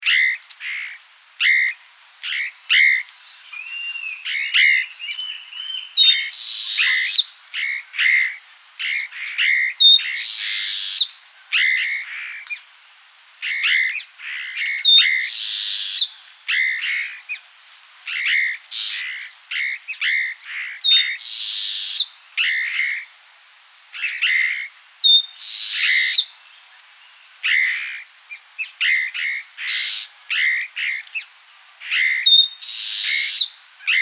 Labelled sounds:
Spot-breasted Antvireo (Dysithamnus stictothorax)
- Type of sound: call
- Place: Sertão do Cantagalo, Angra dos Reis, RJ, Brazil
- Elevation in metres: 130
- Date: 2021-07-16 11:43